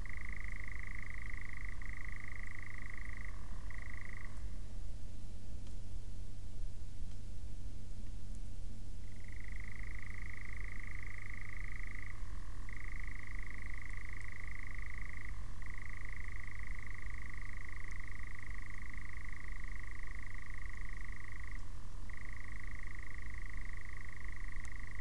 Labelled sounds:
European Nightjar (Caprimulgus europaeus)
- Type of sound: song